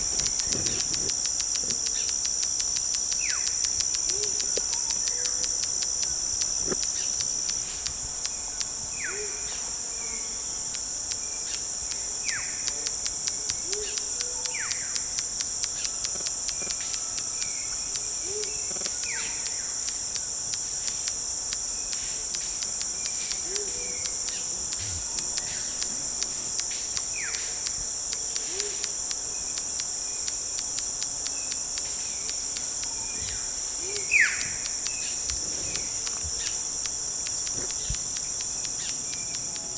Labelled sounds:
White-vented Plumeleteer (Chalybura buffonii)
- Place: Chigorodó, Antioquia, Colombia
- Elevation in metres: 70
- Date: 2018-03-28 07:00